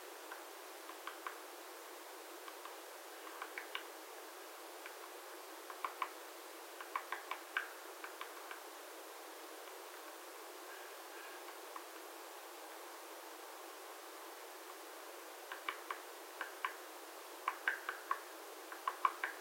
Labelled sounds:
Great Spotted Woodpecker (Dendrocopos major)
- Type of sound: drumming